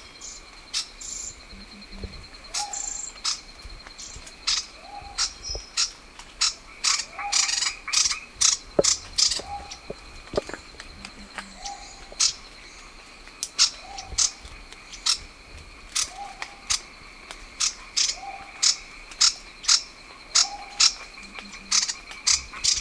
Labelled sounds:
Mountain Tailorbird (Phyllergates cucullatus)